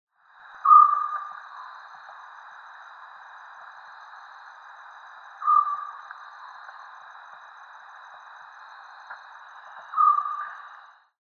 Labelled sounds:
African Scops Owl (Otus senegalensis)